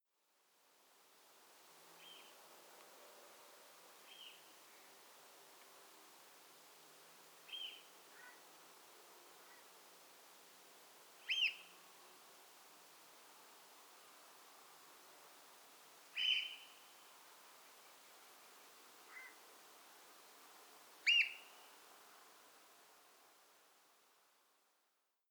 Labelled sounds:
Eurasian Oystercatcher (Haematopus ostralegus)
- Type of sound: flight call
- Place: Arnhem, Arnhem, Gelderland, Netherlands
- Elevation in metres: 10
- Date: 2017-04-10 00:32